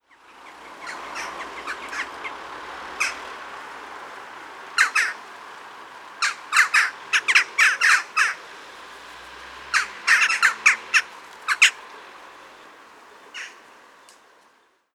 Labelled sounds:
Western Jackdaw (Coloeus monedula)
- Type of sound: call
- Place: Valeggio sul Mincio, Verona, Veneto, Italy
- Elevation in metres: 60
- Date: 2012-11-18 12:00